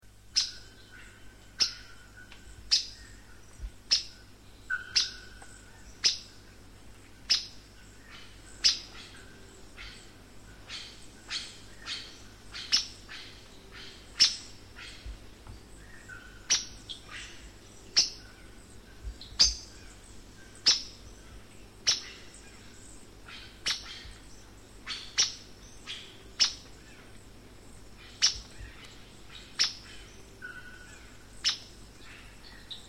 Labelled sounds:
Rufous-breasted Leaftosser (Sclerurus scansor)
- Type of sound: call
- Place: Ubatuba, SP. Folha Seca., Brazil
- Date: 2006-09-21